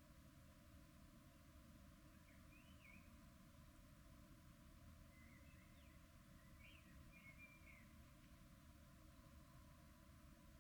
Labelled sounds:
Common Blackbird (Turdus merula)
- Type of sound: dawn song